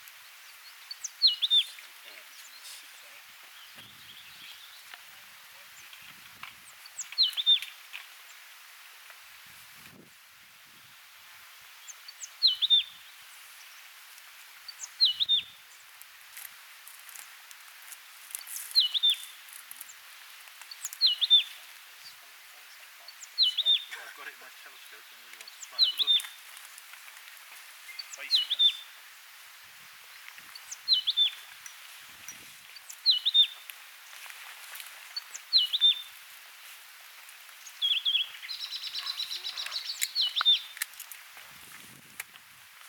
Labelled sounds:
Rufous-naped Tit (Periparus rufonuchalis)
- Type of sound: song